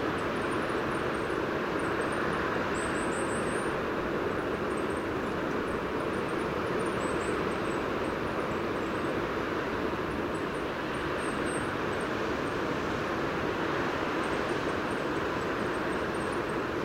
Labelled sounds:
Goldcrest (Regulus regulus)
- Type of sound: call